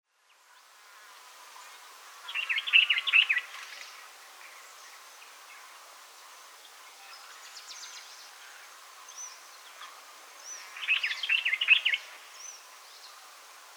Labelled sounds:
Dark-capped Bulbul (Pycnonotus tricolor)
- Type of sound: call
- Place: Rubanda, Kabale, Western Region, Uganda
- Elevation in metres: 2400
- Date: 2015-02-26 13:33